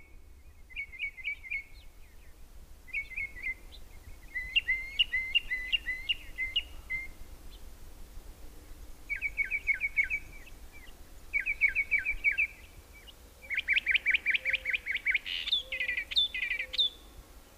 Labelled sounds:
Northern Mockingbird (Mimus polyglottos)
- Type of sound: song